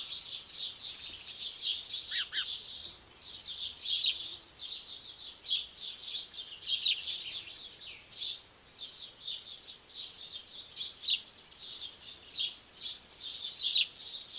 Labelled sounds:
House Sparrow (Passer domesticus)